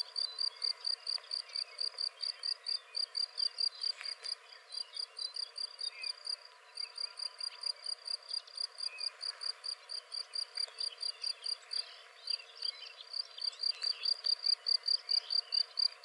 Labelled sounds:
Field Cricket (Gryllus campestris)
- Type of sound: song